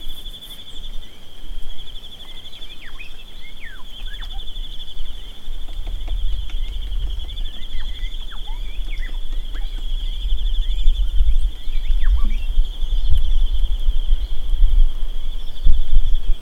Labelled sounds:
Whiskered Wren (Pheugopedius mystacalis)
- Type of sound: song